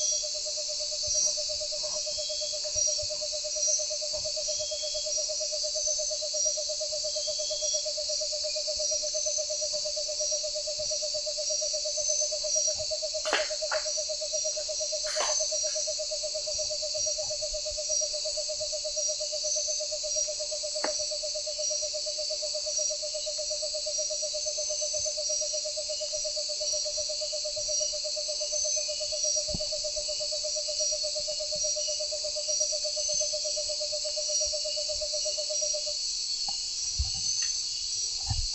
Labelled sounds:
Tawny-bellied Screech Owl (Megascops watsonii)
- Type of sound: song